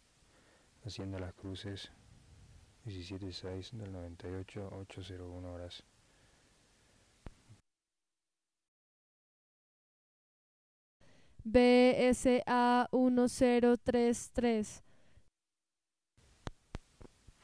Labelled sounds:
Sickle-winged Guan (Chamaepetes goudotii)